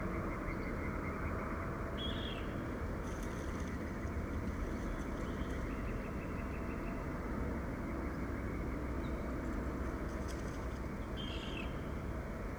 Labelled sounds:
Water Rail (Rallus aquaticus)
- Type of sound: nocturnal flight call
- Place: Saint-Junien, Haute-Vienne, Nouvelle-Aquitaine, France
- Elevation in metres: 220
- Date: 2022-04-16 00:01